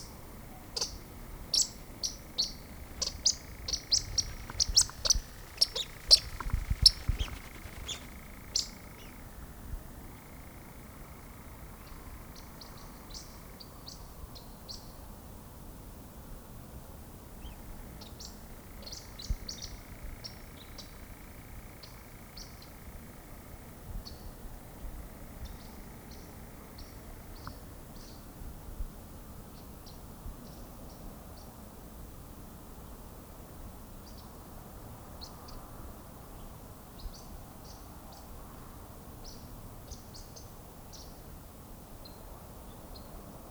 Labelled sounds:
Eurasian Woodcock (Scolopax rusticola)